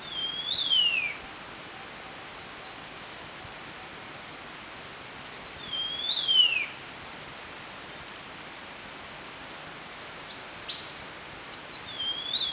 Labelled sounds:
Sunda Bush Warbler (Horornis vulcanius)
- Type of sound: song
- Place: Mount Kinabalu, Jalan Kinabalu, Sabah, Malaysia
- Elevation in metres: 1800
- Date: 1982-11-15 07:50
- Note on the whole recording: In dense ferns along Powerstation Road